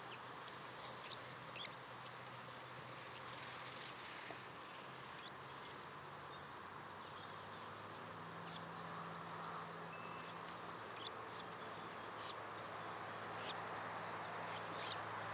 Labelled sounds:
Water Pipit (Anthus spinoletta)
- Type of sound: flight call
- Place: Biscarrosse, Landes, Nouvelle-Aquitaine, France
- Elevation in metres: 20
- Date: 2019-10-27 08:00